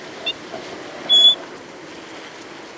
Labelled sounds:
Corsican Finch (Carduelis corsicana)
- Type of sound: call, flight call
- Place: Ville-di-Pietrabugno, Haute-Corse, Corse, France
- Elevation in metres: 320
- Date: 2019-04-17 12:00